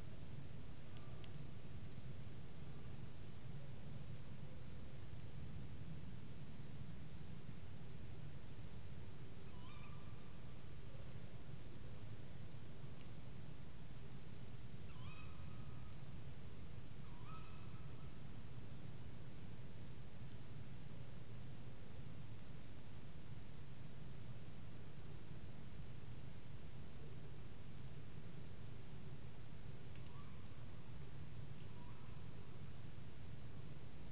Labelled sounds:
Tawny Owl (Strix aluco)
- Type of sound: call